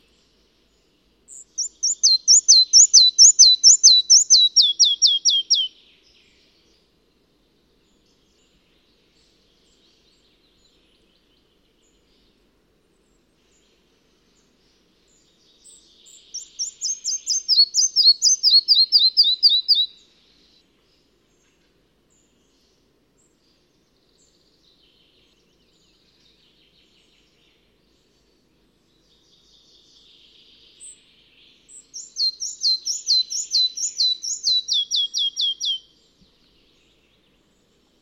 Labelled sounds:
Red-breasted Flycatcher (Ficedula parva)
- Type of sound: song
- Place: Boden, Boden Municipality, Norrbottens län, Sweden
- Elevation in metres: 20
- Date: 2019-06-16 08:30